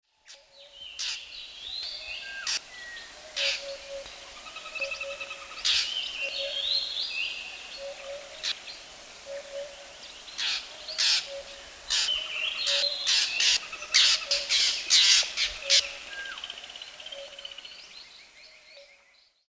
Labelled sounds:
Black Drongo (Dicrurus macrocercus)
- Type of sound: song
- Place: Tmat Boey, Preah Vihear Province, Cambodia
- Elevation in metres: 100